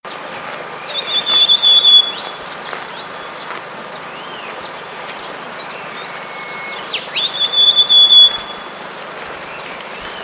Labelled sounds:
Rufous Sibia (Heterophasia capistrata)
- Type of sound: call
- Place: Shimla, Himachal Pradesh, India
- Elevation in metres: 2600
- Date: 2014-06-21 10:30